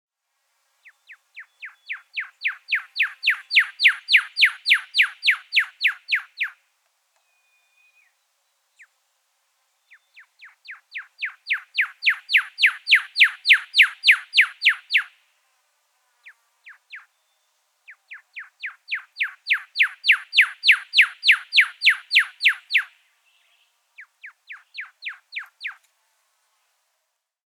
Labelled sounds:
Gilbert's Whistler (Pachycephala inornata)
- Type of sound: song
- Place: Nombinnie Nature Reserve, New South Wales, Australia
- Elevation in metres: 160
- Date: 2021-10-08 08:30